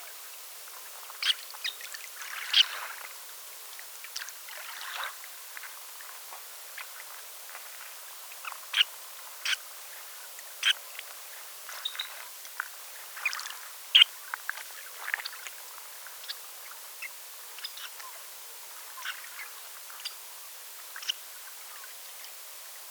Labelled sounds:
Purple Sandpiper (Calidris maritima)
- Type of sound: call
- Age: adult
- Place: Torsvåg Lighthouse, Karlsøy, Troms, Norway
- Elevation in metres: 0
- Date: 2021-02-18 12:00
- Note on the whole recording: Mixpre3 II and Telinga stereo MK2. 9 birds feeding on sandy beach with small waves rolling in. -6C, clear skies and little wind